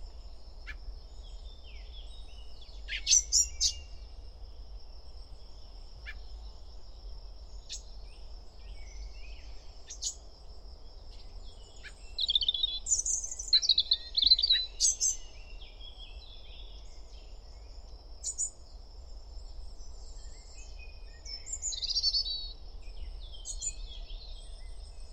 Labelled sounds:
Common Blackbird (Turdus merula)